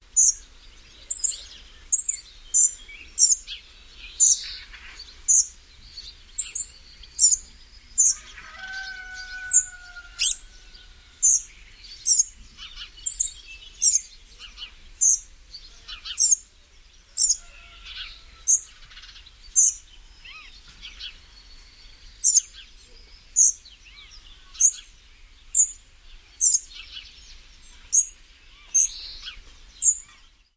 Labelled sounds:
Spotted Flycatcher (Muscicapa striata)
- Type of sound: song
- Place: Gmina Białowieża (near Budy), hajnowski, podlaskie, Poland
- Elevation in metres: 160
- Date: 2011-05-21 07:00